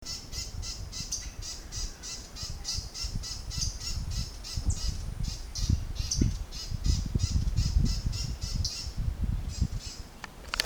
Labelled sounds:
White-eyed Vireo (Vireo griseus)
- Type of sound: call
- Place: Guanaja, Road to North-East Bight, Honduras
- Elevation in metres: 30
- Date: 2016-11-23 10:00